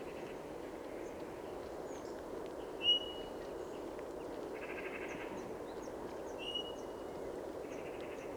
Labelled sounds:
Eurasian Bullfinch (Pyrrhula pyrrhula)
- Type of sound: call
- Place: Saint-Quentin-en-Tourmont, Somme, Picardy, France
- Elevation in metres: 10
- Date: 2018-12-27 09:00